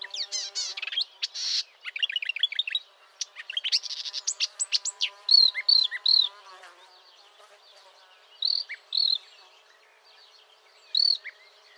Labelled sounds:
Marsh Warbler (Acrocephalus palustris)
- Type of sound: song